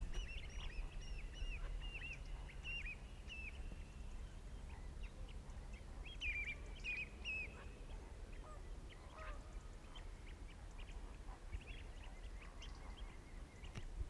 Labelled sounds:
Common Redshank (Tringa totanus)
- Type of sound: alarm call, flight call
- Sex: female, male
- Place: Didim, Aydın, Turkey
- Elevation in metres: 60
- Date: 2021-11-14 15:00
- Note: A pair of common redshank feeding on the shore was flying over the lake by calling because of the marsh harrier passing over them